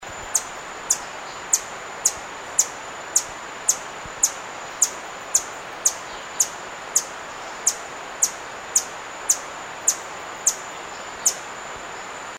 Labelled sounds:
Tooth-billed Hummingbird (Androdon aequatorialis)
- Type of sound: call?
- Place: Milpe, Pichincha, Ecuador
- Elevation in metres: 900
- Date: 2008-11-14 15:40
- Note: As it vocalized the bird was sitting on a perch near a flowering epiphyte that it was guarding. It occasionally flew to the flower to nectar and then returned to the perch. The vocalization certainly seemed like a territorial advertisment